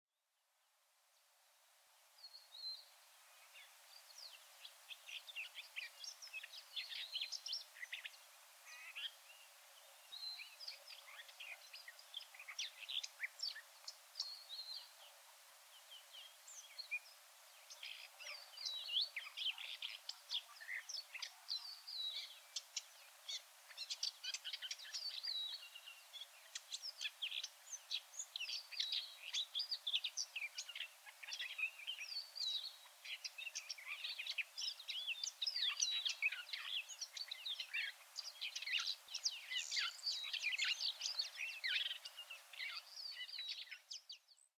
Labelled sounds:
Common Whitethroat (Curruca communis)
- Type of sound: song
- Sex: male, uncertain
- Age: adult
- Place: City of Matlosana (near Klerksdorp), Southern DC, North West, South Africa
- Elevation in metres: 1400
- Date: 2022-03-16 08:00
- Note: Calling from scattered thornveld